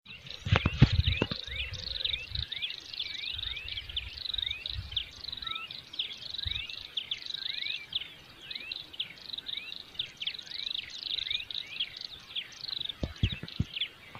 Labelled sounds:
Hunter's Cisticola (Cisticola hunteri)
- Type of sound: duet, song
- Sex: female, male
- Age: adult
- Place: Nalemoru River, NE kilimanjaro, Tanzania
- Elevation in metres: 1900
- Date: 2021-07-10 10:56
- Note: calling in a shrubby field near the road